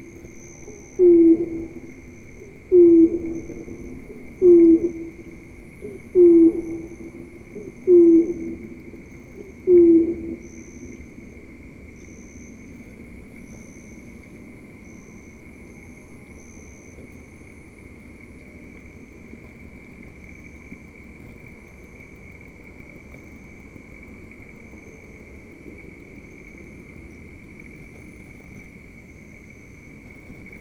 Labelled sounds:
Japanese Night Heron (Gorsachius goisagi)
- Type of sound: song